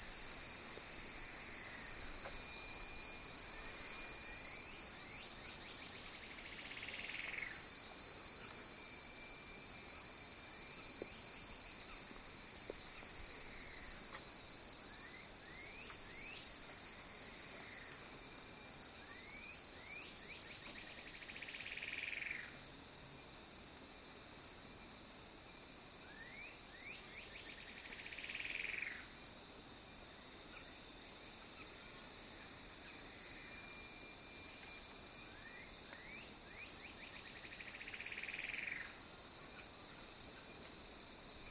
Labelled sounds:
Cinereous Antshrike (Thamnomanes caesius)
- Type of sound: song
- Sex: male
- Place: Saul, St Laurent Du Maroni, French Guiana
- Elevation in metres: 210
- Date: 2012-09-17 10:13
- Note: Distance to mic. 6m. Crique Limonade road